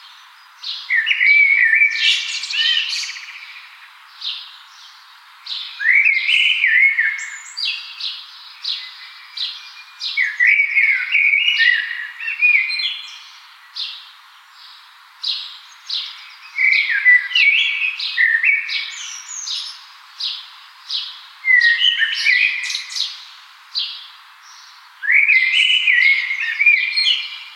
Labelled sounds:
Common Blackbird (Turdus merula)
- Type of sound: song